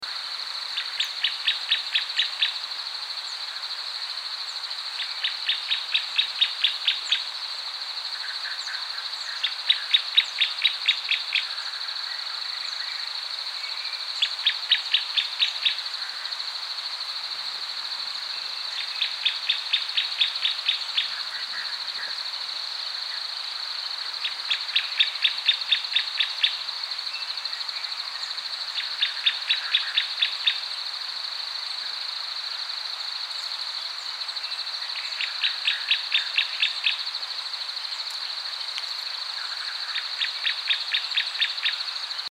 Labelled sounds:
Grey-backed Camaroptera (Camaroptera brevicaudata)
- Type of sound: song
- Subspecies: erlangeri
- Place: Amani Mountain Reserve, Tanga, Tanzania
- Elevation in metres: 1100
- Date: 2017-10-16 10:26
- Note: Same bird as XC429867